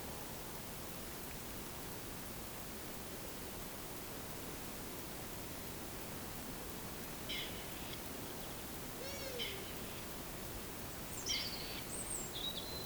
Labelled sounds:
Grey Partridge (Perdix perdix)